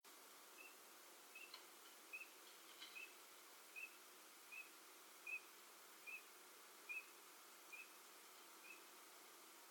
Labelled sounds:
Eurasian Teal (Anas crecca)
- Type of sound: nocturnal flight call
- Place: Coulaines, Sarthe, Pays de la Loire, France
- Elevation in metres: 50
- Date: 2021-03-18 02:30